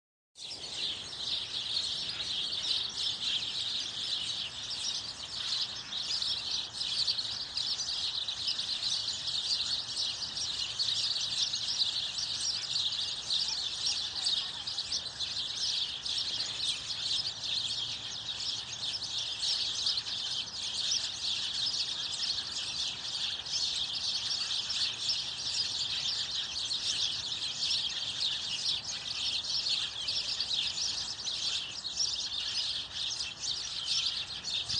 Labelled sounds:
House Sparrow (Passer domesticus)
- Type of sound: song
- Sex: male
- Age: adult
- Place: Vanadislunden (near Stockholm), Stockholm Municipality, Stockholms län, Sweden
- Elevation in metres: 40
- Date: 2020-01-11 12:30